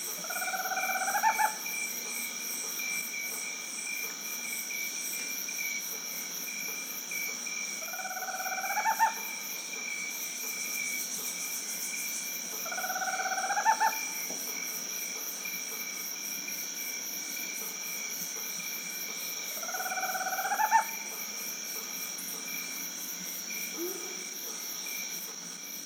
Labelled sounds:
Tropical Screech Owl (Megascops choliba)
- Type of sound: song